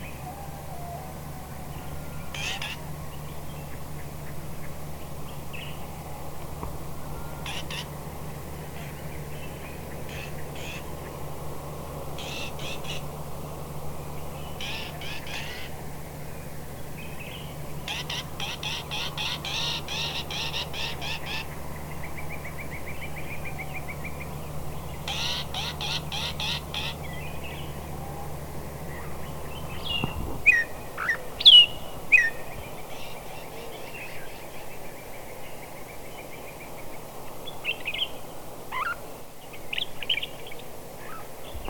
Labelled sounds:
Spotted Palm Thrush (Cichladusa guttata)
- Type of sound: scold
- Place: Samburu Game Reserve, Kenya
- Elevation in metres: 950
- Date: 2000-07-12